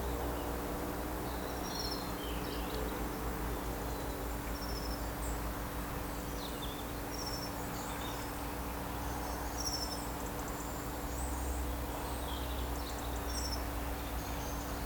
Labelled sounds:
Dunnock (Prunella modularis)
- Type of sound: call
- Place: San-Gavino-Di-Carbini, Corse-du-Sud, Corse, France
- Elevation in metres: 50
- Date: 2020-11-05 17:13